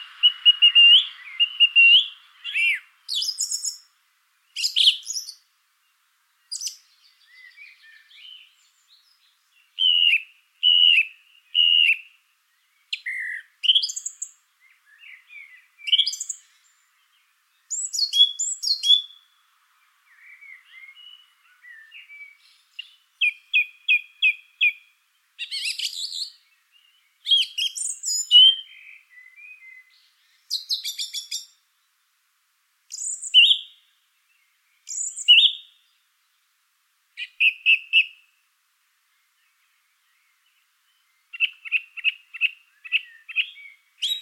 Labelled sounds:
Song Thrush (Turdus philomelos)
- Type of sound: song